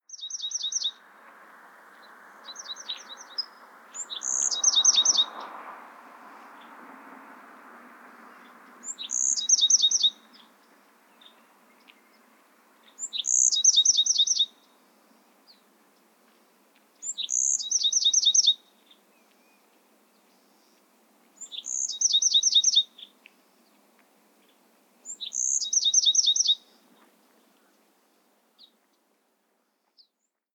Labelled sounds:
Bewick's Wren (Thryomanes bewickii)
- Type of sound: song
- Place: Morro Bay State Park Campground (near Morro Bay), San Luis Obispo County, California, United States
- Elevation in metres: 0
- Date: 2020-02-19 17:30